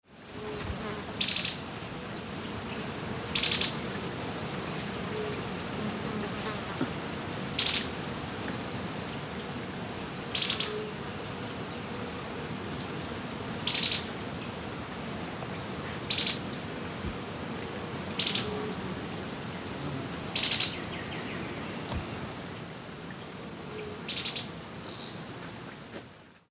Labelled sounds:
Sharp-tailed Streamcreeper (Lochmias nematura)
- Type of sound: alarm call
- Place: Jujuy: 4 km WNW monolith in PN Calilegua, Argentina
- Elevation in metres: 1500
- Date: 2000-02-06 10:00
- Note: Tape ref. (B 217-222)